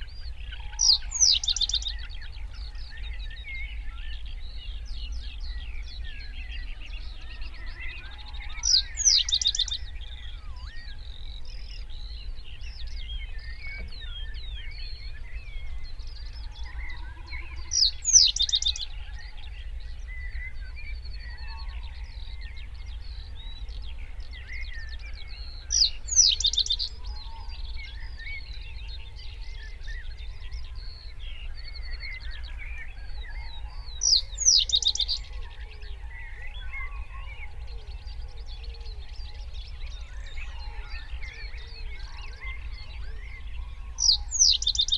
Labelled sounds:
Common Reed Bunting (Emberiza schoeniclus)
- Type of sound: song